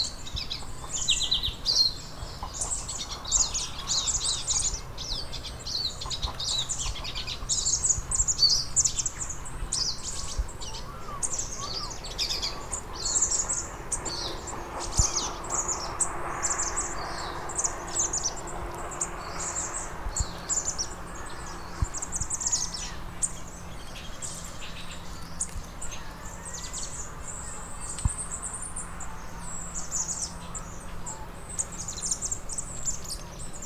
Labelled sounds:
Chestnut-backed Chickadee (Poecile rufescens)
- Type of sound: call